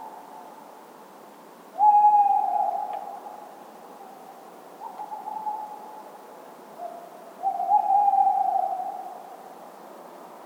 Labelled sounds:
Tawny Owl (Strix aluco)
- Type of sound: song